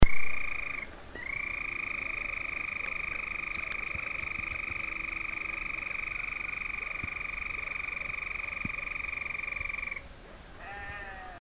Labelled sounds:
Pale-bellied Tapaculo (Scytalopus griseicollis)
- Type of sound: song
- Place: Lago de Tota, Boyacá, Colombia
- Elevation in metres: 3000
- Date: 2015-02-19 07:30